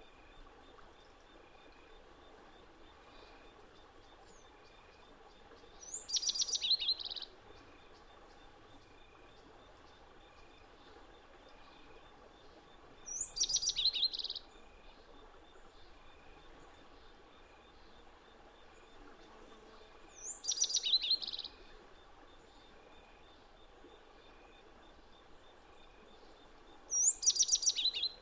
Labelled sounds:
Oaxaca Sparrow (Aimophila notosticta)
- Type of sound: song